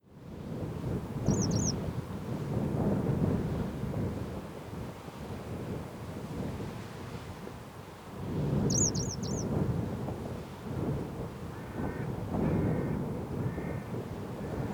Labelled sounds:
Western Yellow Wagtail (Motacilla flava)
- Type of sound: alarm call, call
- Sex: male
- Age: adult
- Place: Asse, Vlaams-Brabant, Vlaanderen, Belgium
- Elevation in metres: 70
- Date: 2020-06-27 11:24
- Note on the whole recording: Editing: +5db Bird calling form perch in suitable breeding habitat, maybe in the vicinity of nest location